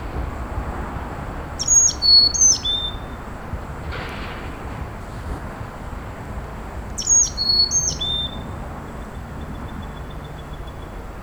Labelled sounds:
Carolina Chickadee (Poecile carolinensis)
- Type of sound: song